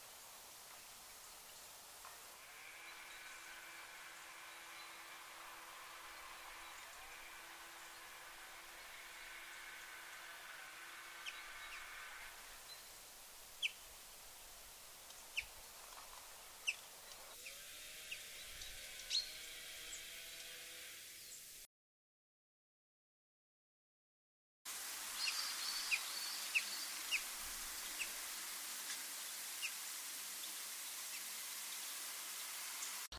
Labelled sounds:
Common Chaffinch (Fringilla coelebs)
- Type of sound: call